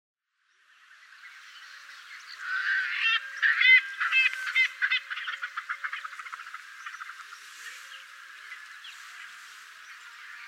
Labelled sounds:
Erckel's Spurfowl (Pternistis erckelii)
- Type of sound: song
- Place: Portuguese bridge, Debre Libanos, Ethiopia
- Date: 2015-12-01 7:00